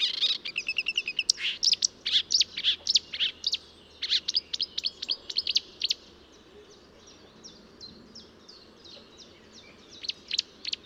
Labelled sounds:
Marsh Warbler (Acrocephalus palustris)
- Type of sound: song